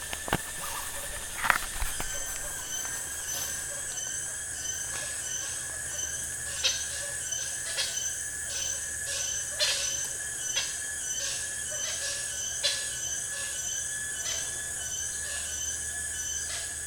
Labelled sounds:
Visayan Hornbill (Penelopides panini)
- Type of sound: call
- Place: Sibaliw Research Station Panay, Philippines
- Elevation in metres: 800
- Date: 2017-03-14 16:00